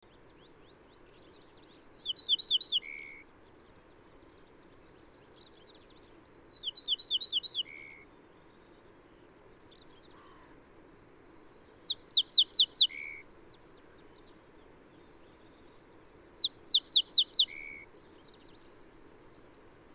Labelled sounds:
Ortolan Bunting (Emberiza hortulana)
- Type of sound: song
- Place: Kupchegen', Ongudayskiy rayon, Altay Republits, Russian Federation
- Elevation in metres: 1100
- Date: 2010-06-17 05:45